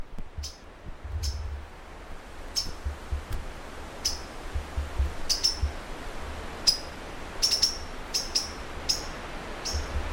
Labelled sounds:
Rufous-breasted Leaftosser (Sclerurus scansor)
- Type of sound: call
- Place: Barra do Ouro, Maquiné, Rio Grande do Sul, Brazil
- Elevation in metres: 350
- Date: 2014-04-12 12:30